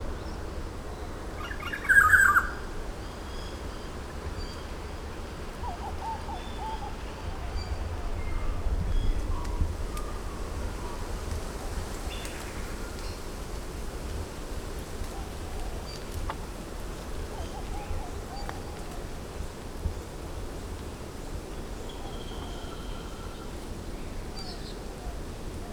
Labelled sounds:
Olive-backed Oriole (Oriolus sagittatus)
- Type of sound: song
- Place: Banks Street Reserve (near Alderley), Brisbane City, Queensland, Australia
- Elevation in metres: 20
- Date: 2023-08-25 08:00
- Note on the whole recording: The bird recorded was about 20 metres away